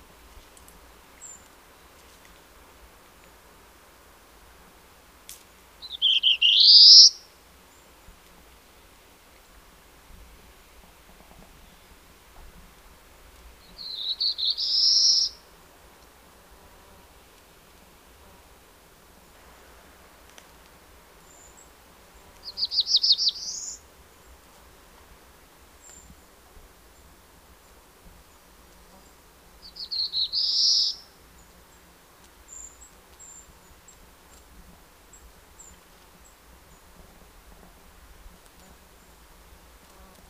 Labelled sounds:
Black-throated Blue Warbler (Setophaga caerulescens)
- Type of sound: song